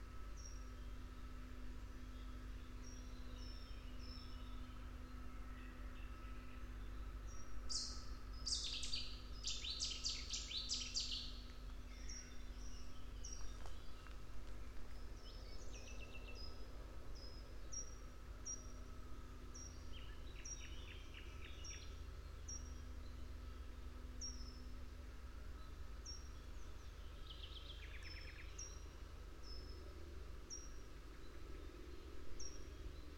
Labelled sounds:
Cetti's Warbler (Cettia cetti)
- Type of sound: song